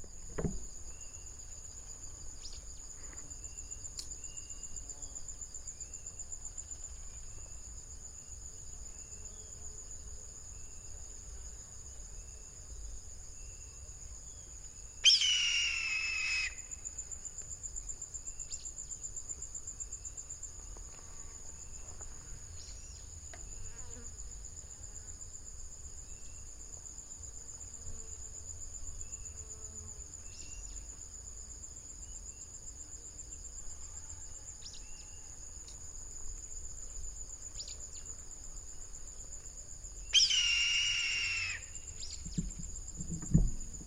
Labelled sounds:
Red-tailed Hawk (Buteo jamaicensis)
- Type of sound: song